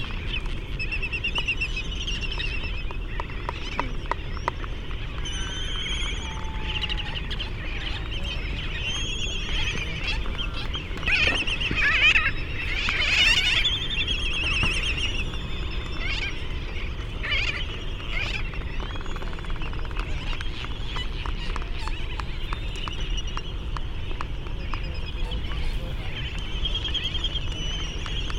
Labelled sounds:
Sooty Tern (Onychoprion fuscatus)